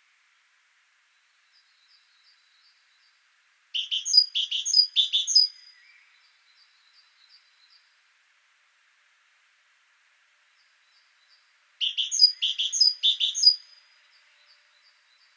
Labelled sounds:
Great Tit (Parus major)